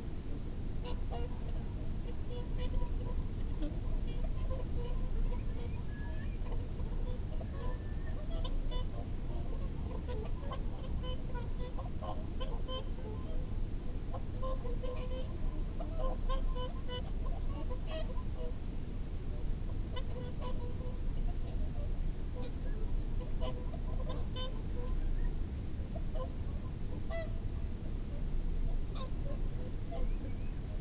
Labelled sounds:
Whooper Swan (Cygnus cygnus)